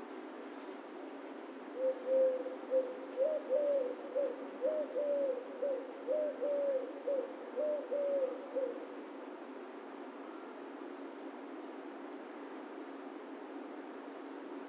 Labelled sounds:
Eurasian Collared Dove (Streptopelia decaocto)
- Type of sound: song